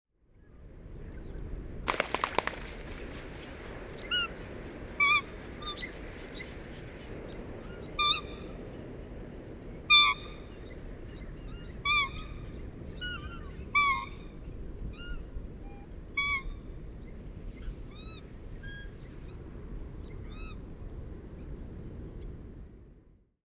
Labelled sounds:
Black Swan (Cygnus atratus)
- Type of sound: call
- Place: Ansons Bay, Break O'Day Council, Tasmania, Australia
- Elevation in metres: 10
- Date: 2020-11-21 10:00
- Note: Two birds taking to flight and calling